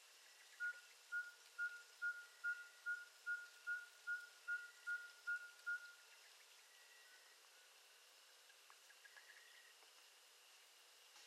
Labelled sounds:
Colima Pygmy Owl (Glaucidium palmarum)
- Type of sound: song